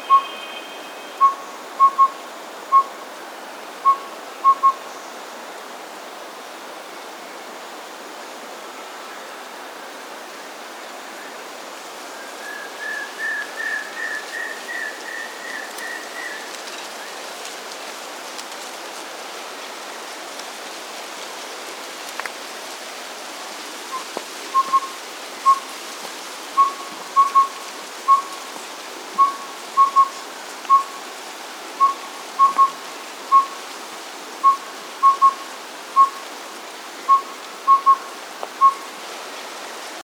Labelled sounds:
Collared Owlet (Taenioptynx brodiei)
- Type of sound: song